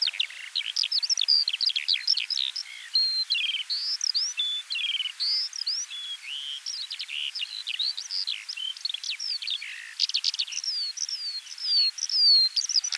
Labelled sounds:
Eurasian Skylark (Alauda arvensis)
- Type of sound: song